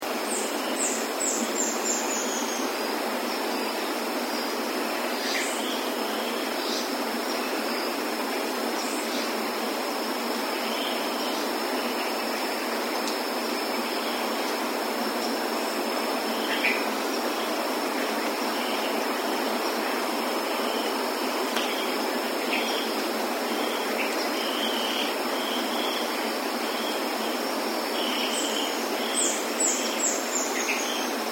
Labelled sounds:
White-browed Hermit (Phaethornis stuarti)
- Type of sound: song
- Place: Old rd Cochabamba - V. Tunari, Camp 4; Carrasco NP, Cochabamba, Bolivia
- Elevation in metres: 1000
- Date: 1996-08-24 6:06
- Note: Certainty: 95%. Not seen. Identification is based on location and altitude. Could have been Reddish Hermit Ph. ruber. Early dawn. At 1350 m